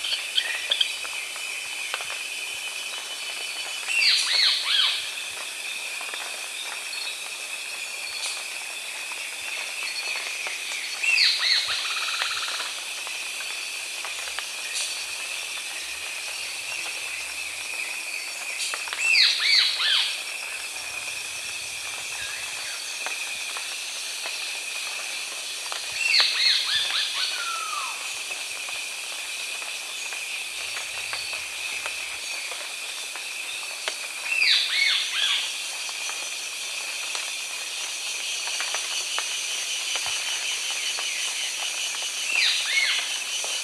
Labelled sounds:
East Amazonian Fire-eye (Pyriglena leuconota)